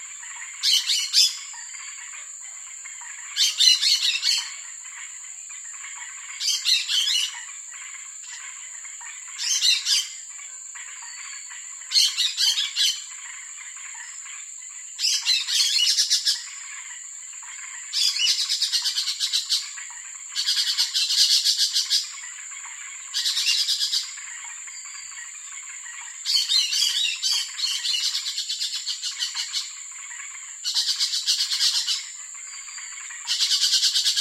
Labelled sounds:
Orange-chinned Parakeet (Brotogeris jugularis)
- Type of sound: song